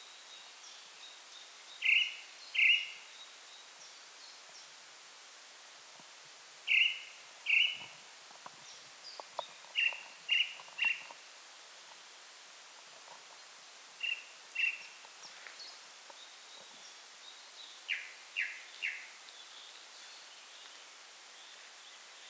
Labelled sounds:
Ring Ouzel (Turdus torquatus)
- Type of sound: call
- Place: Gmina Piwniczna-Zdrój (near Łomnica-Zdrój), nowosądecki, Małopolskie, Poland
- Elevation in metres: 850
- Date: 2021-07-06 10:30